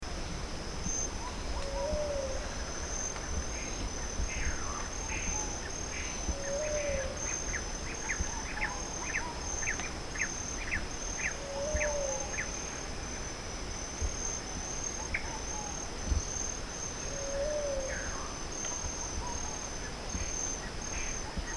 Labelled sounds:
White-tipped Dove (Leptotila verreauxi)
- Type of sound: song
- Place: Parauapebas, Parauapebas, Pará, Brazil
- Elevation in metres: 170
- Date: 2015-02-09 10:30